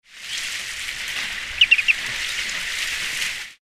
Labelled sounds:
Ruddy Turnstone (Arenaria interpres)
- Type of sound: call
- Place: Barnegat, NJ, United States
- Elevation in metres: 0
- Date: 2021-12-31 13:30